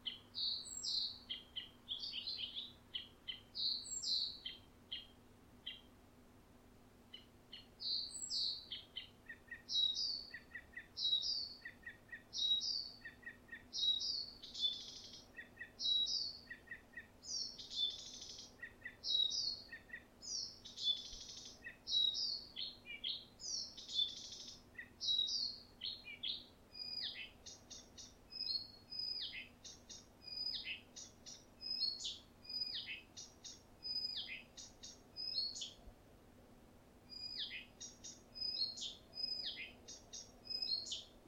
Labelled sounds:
Blyth's Reed Warbler (Acrocephalus dumetorum)
- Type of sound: song